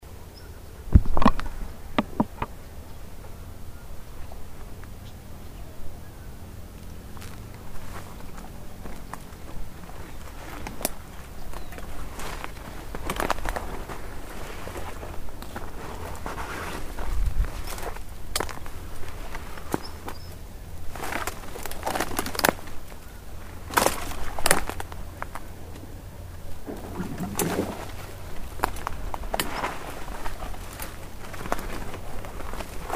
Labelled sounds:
White-winged Black Tyrant (Knipolegus aterrimus)
- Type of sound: song
- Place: Aeropuerto de la ciudad de La Rioja, prov. La Rioja, Argentina
- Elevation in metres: 200
- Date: 2012-04-25